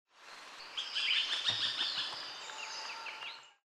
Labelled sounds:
Crimson-breasted Woodpecker (Dryobates cathpharius)
- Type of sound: call
- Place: Eagle Nest, Lama camp area, Arrunachal Pradesh, India
- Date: 2018-03-30 09:00